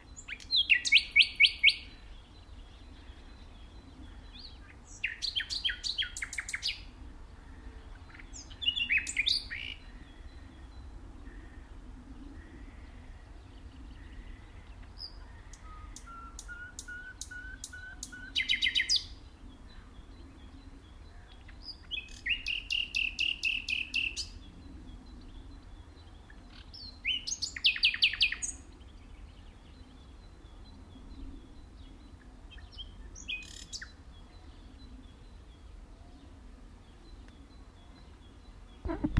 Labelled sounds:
Common Nightingale (Luscinia megarhynchos)
- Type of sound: song